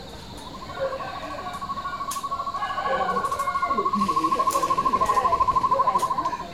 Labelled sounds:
Asian Barred Owlet (Glaucidium cuculoides)
- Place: Tambon Pa Kha, Amphoe Tha Wang Pha, Chang Wat Nan, Thailand
- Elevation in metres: 1300
- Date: 2021-02-23 06:00